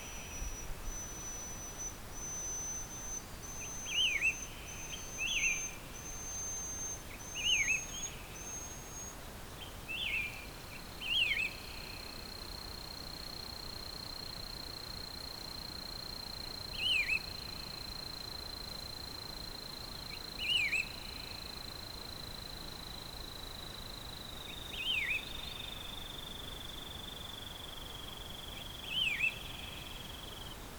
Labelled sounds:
Yellow-bellied Bush Warbler (Horornis acanthizoides)
- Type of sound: song